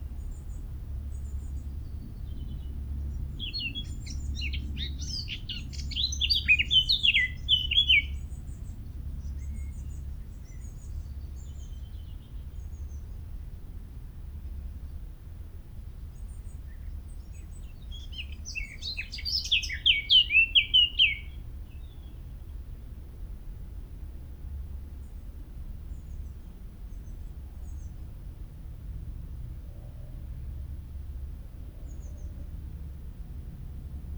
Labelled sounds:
Eurasian Blackcap (Sylvia atricapilla)
- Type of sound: song